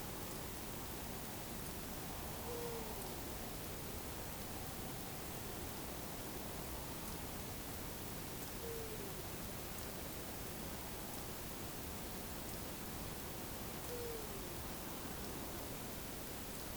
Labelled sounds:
Long-eared Owl (Asio otus)
- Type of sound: song